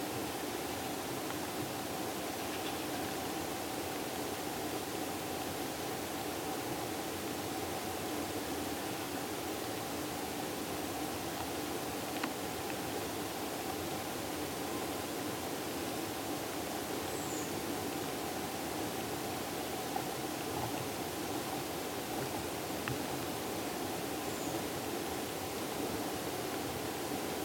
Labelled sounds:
Black Woodpecker (Dryocopus martius)
- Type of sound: drumming